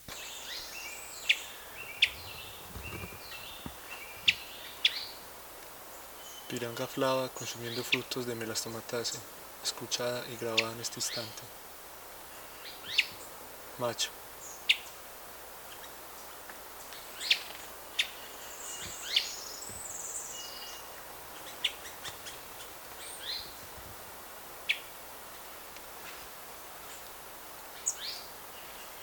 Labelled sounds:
Tooth-billed Tanager (Piranga lutea)
- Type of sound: call
- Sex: male
- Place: Parque Regional Barbas-Bremen, Filandia, Quindio. Sector Bremen-La Popa, Colombia
- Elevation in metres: 1850
- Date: 2007-12-02 09:50
- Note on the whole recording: Ref: OHM11B 2501